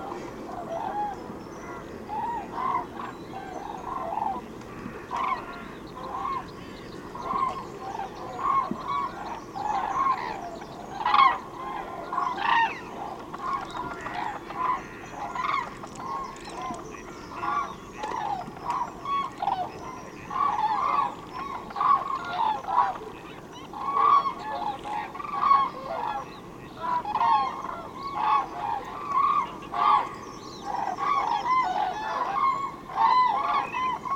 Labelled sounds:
Common Crane (Grus grus)
- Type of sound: call